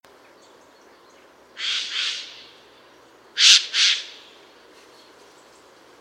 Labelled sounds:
Eurasian Jay (Garrulus glandarius)
- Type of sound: call
- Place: Geel, Antwerpen, Vlaanderen, Belgium
- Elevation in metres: 20
- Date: 2020-11-11 12:35